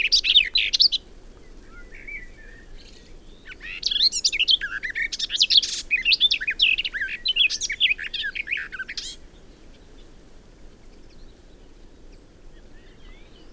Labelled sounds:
Garden Warbler (Sylvia borin)
- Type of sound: song